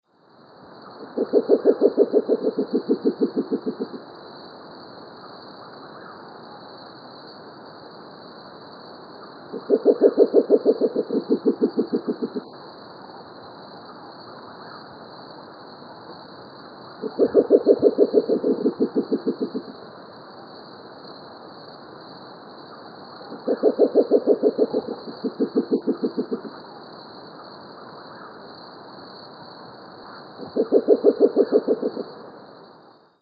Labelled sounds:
Spectacled Owl (Pulsatrix perspicillata)
- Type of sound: song
- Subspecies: boliviana
- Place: Acambuco, Tartagal, Salta, Argentina
- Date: 2005-02-10